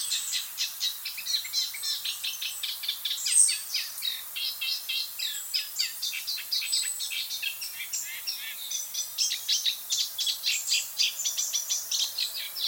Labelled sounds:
Eurasian Reed Warbler (Acrocephalus scirpaceus)
- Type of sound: song